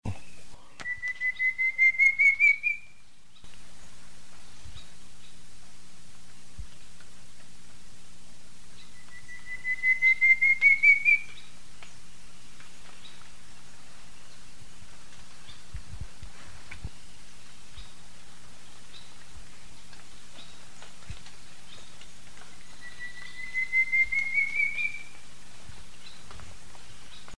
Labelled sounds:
Speckle-breasted Antpitta (Cryptopezus nattereri)
- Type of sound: song
- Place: Serra do Mar National Park - Santa Virginia - Sao Paulo State, Brazil
- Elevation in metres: 1000